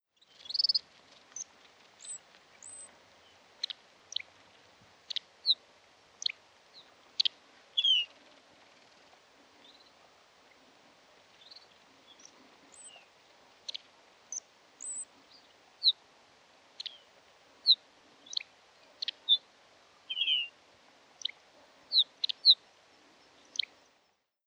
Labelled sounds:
Lapland Longspur (Calcarius lapponicus)
- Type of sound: call
- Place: Övre Soppero, Kiruna Municipality, Norrbottens län, Sweden
- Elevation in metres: 380
- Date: 2021-06-01 10:00